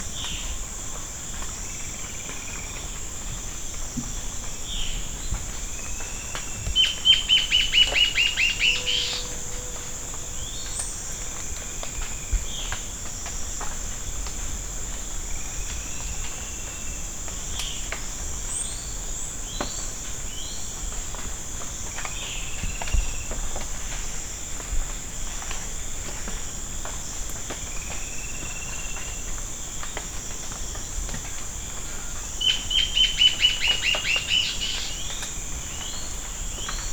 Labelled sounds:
Peruvian Warbling Antbird (Hypocnemis peruviana)
- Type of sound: song
- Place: Brazil
- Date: 2009-04-14
- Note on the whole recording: track T2079